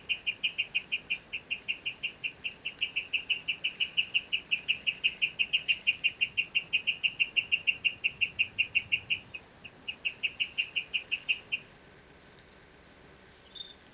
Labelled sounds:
Black-headed Sibia (Heterophasia desgodinsi)